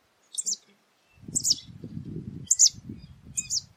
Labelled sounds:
Grassland Yellow Finch (Sicalis luteola)
- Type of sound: flight call, song
- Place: Sítio Pau Preto, Potengi-CE, Ceará, Brazil
- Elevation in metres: 550
- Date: 2019-01-07 13:26